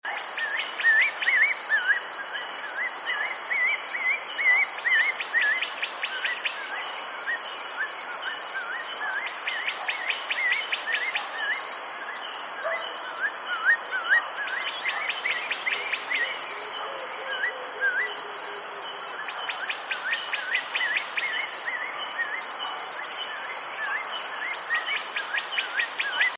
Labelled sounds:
Crowned Eagle (Stephanoaetus coronatus)
- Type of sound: flight call
- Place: Dlinza Forest, Eshowe, South Africa
- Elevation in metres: 540
- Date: 2010-01-08 10:03